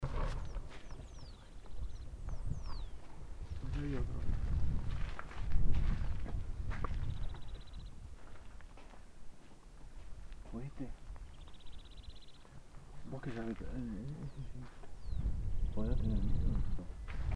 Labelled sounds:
Cordilleran Canastero (Asthenes modesta)
- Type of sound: song
- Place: A 8 km al NE de Lagunillas, Ruta 7, Jujuy, Argentina
- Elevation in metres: 3500
- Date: 2012-02-13 15:00